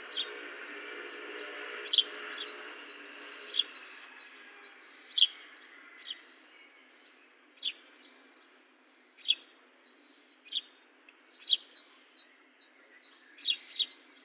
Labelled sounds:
House Sparrow (Passer domesticus)